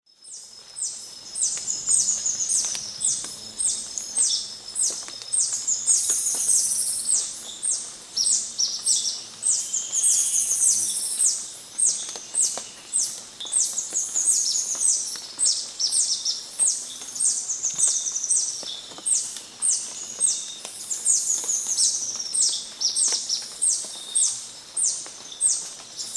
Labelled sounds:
Yellow-throated Bush Tanager (Chlorospingus flavigularis)
- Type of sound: dawn song
- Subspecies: marginatus
- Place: Esmeraldas: Río Negro Chico, S of Alto Tambo, Ecuador
- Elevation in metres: 1100